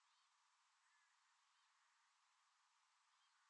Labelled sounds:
Brambling (Fringilla montifringilla)
- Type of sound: nocturnal flight call
- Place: Ireland (near Cork), Cork City, County Cork, Ireland
- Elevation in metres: 10
- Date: 2019-10-30 01:00